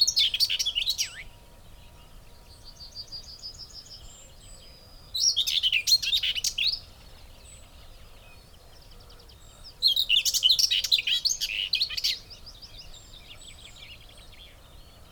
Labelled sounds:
Common Whitethroat (Curruca communis)
- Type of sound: song